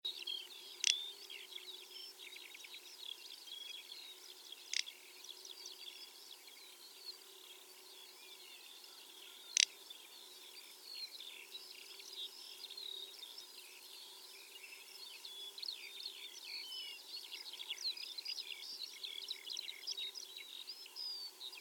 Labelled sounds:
Little Bustard (Tetrax tetrax)
- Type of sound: song
- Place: Saint-Martin-de-Crau, Bouches-du-Rhône, Provence-Alpes-Côte d'Azur, France
- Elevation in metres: 20
- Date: 2021-05-21 07:00